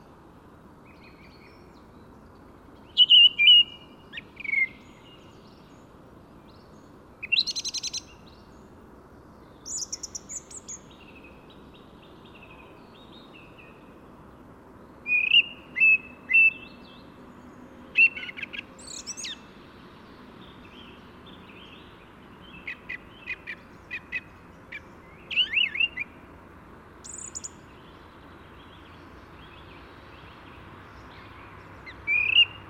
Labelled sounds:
Song Thrush (Turdus philomelos)
- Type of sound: song